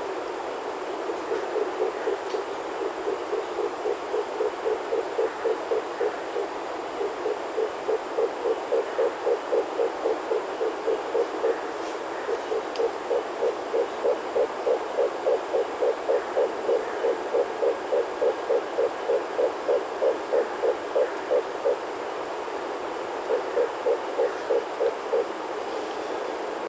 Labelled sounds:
Large-tailed Nightjar (Caprimulgus macrurus)
- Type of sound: call